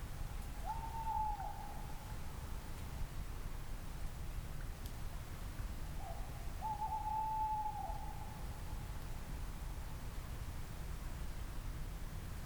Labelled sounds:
Tawny Owl (Strix aluco)
- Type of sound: song